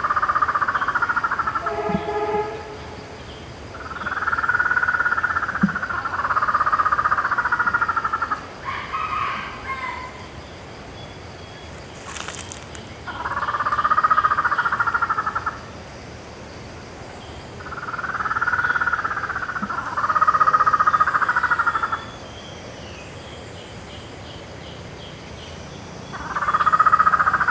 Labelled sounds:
Germain's Peacock-Pheasant (Polyplectron germaini)